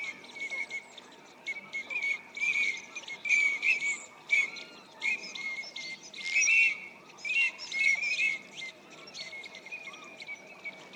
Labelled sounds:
Eurasian Teal (Anas crecca)